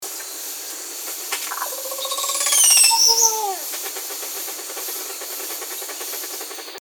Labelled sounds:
Crested Oropendola (Psarocolius decumanus)
- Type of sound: song
- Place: Finca San Jorge, Morelia/Caquetá, Colombia
- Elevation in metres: 240
- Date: 2020-04-18 11:00